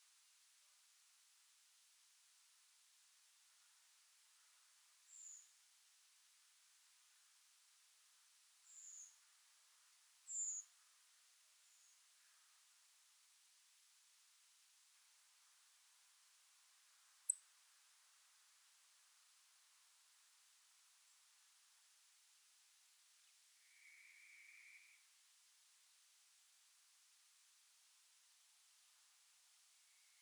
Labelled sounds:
Redwing (Turdus iliacus)
- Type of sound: flight call